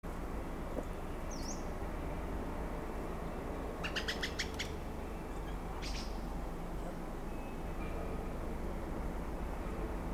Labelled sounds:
Black-throated Thrush (Turdus atrogularis)
- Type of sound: alarm call
- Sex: female
- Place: Purovsky District, Yamalo-Nenets Autonomous Okrug, Russian Federation
- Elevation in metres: 60
- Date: 2018-06-05 17:30